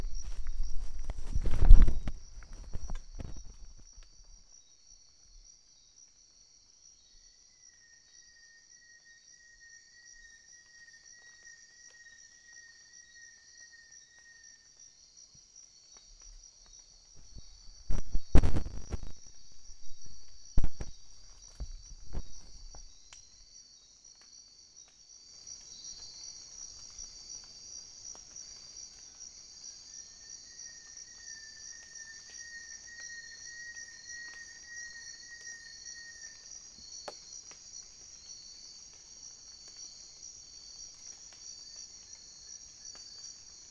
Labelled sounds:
Black-throated Antshrike (Frederickena viridis)
- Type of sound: song
- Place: Brazil
- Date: 2009-12-04